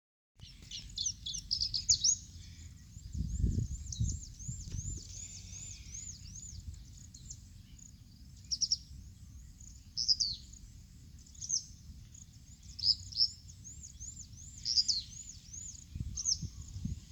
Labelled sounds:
Horsfield's Bush Lark (Mirafra javanica)
- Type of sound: song
- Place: Kaeng Lawa, Amphoe Ban Phai, Chang Wat Khon Kaen, Thailand
- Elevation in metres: 160
- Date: 2018-06-11 09:30